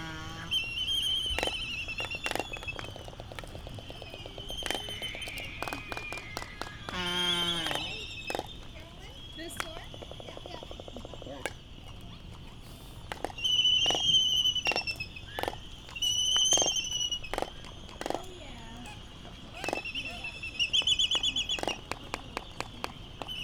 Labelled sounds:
Laysan Albatross (Phoebastria immutabilis)
- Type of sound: call